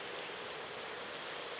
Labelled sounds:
Common Kingfisher (Alcedo atthis)
- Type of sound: flight call
- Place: Lège-Cap-Ferret, Gironde, Nouvelle-Aquitaine, France
- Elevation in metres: 10
- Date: 2019-10-22 09:00